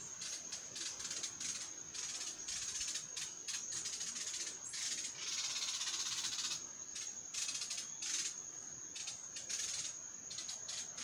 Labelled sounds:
Bay Wren (Cantorchilus nigricapillus)
- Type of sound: call